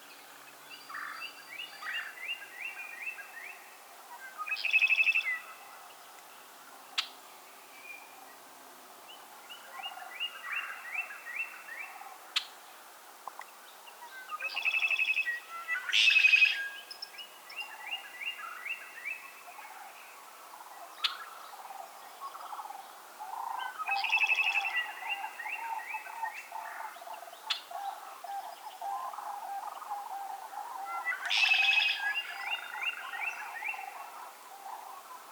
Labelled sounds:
Red-winged Blackbird (Agelaius phoeniceus)
- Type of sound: song